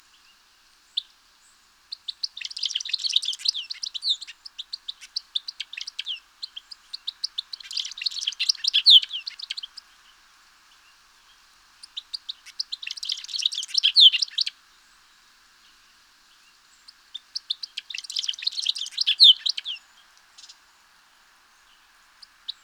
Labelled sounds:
Elegant Euphonia (Chlorophonia elegantissima)
- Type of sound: call, song
- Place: Parque las maravillas, Topilejo, Mexico
- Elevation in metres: 2900
- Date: 2019-02-18 10:00